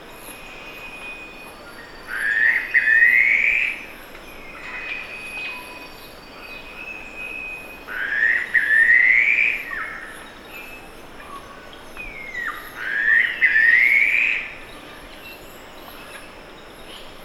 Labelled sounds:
Black-faced Pitta (Pitta anerythra)
- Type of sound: song